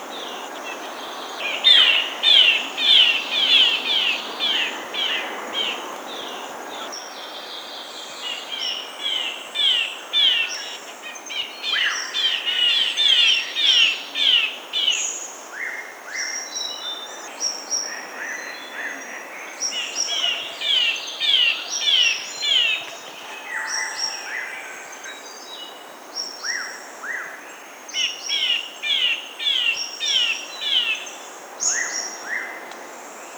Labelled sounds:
Ashy-headed Babbler (Pellorneum cinereiceps)
- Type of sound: call
- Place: Puerto Princesa Subterranean NP, Sabang, Palawan, Philippines
- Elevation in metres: 20
- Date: 1985-04-04 06:50